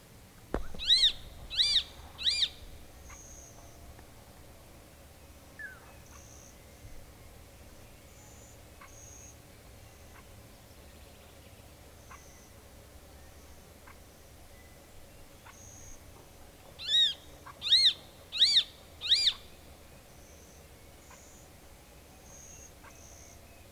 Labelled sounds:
Roadside Hawk (Rupornis magnirostris)
- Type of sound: song